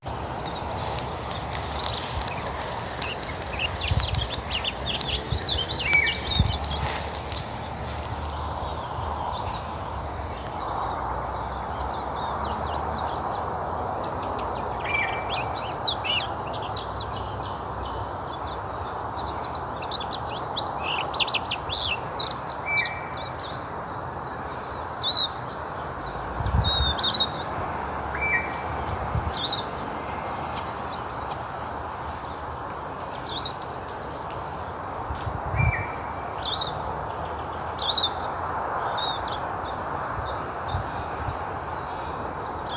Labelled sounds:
Silvereye (Zosterops lateralis)
- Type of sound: song
- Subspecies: lateralis
- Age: adult
- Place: Aspley, Brisbane City, Queensland, Australia
- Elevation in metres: 30
- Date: 2020-07-31 12:12